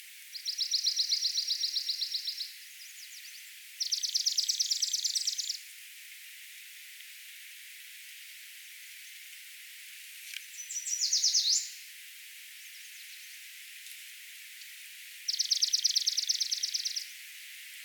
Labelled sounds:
Swamp Sparrow (Melospiza georgiana)
- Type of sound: song
- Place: Great SWamp NWR, Morris County, New Jersey, United States
- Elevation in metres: 70
- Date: 2022-04-29 08:00